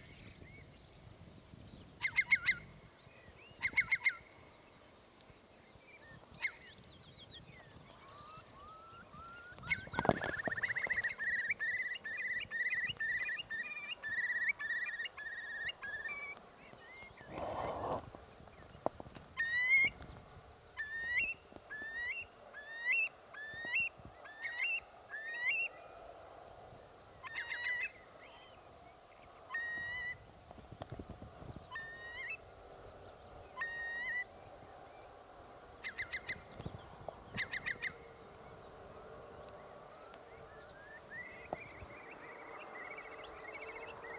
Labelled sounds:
Eurasian Curlew (Numenius arquata)
- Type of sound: flight call